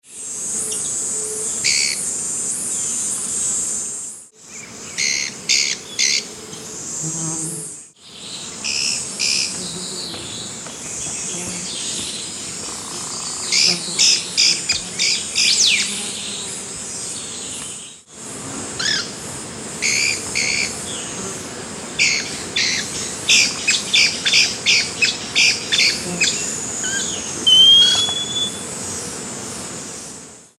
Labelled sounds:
Sclater's Tyrannulet (Phyllomyias sclateri)
- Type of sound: call
- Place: Jujuy: 4 km WNW monolith in PN Calilegua, Argentina
- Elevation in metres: 1500
- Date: 2000-02-06 09:30
- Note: Tape ref. B 148-154, -160